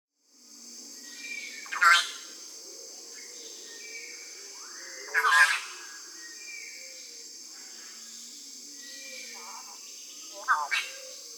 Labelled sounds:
Yellow-faced Myna (Mino dumontii)
- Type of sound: song
- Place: near Malagufuk, Klasow Valley, Sorong, Papua Barat, Indonesia
- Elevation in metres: 100
- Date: 2019-08-18 16:00